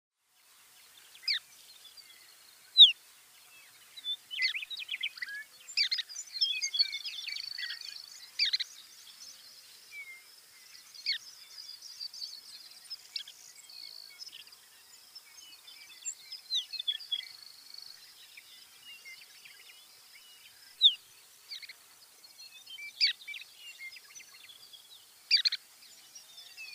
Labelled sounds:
Chestnut-collared Longspur (Calcarius ornatus)
- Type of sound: call, flight call, song
- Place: BLM grasslands, north of Glasgow, Valley County, Montana, United States
- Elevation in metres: 850
- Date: 2015-06-05 08:59
- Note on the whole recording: a few birds, mostly called in flight as they circled me, they called a little from ground, one sang from fence once at 2:36 and called from fence for a while afterwards